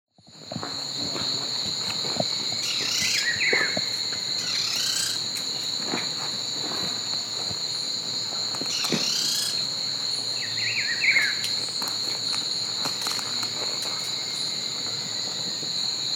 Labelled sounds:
Rufous-breasted Wren (Pheugopedius rutilus)
- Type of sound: call
- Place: Asa Wright Nature Centre, Trinidad & Tobago
- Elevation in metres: 280
- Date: 2019-02-18 17:30
- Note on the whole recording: Scold in response to playback from one of a pair as it foraged along roadside vine tangle amid disturbed secondary woodland